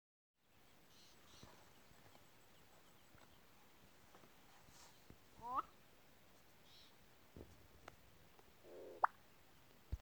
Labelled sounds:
Black-bellied Bustard (Lissotis melanogaster)
- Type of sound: call
- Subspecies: notophila
- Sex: male
- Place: Kruger Park (near Kruger National Park), Mopani, Limpopo, South Africa
- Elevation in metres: 380
- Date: 2017-01-07 05:51
- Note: Male calling from the middle of the dirt road,, raising it's neck during first part of call and then pulls head back into shoulders during second part